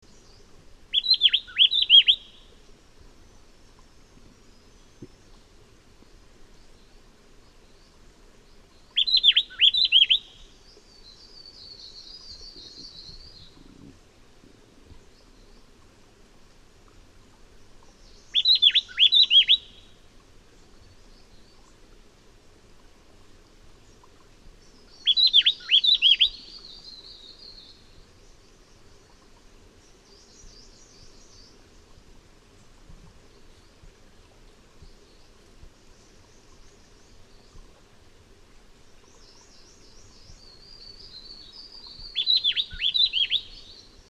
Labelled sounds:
Tawny-breasted Wren-Babbler (Spelaeornis longicaudatus)
- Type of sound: song
- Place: Shillong, Meghalaya, India
- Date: 2006-03-05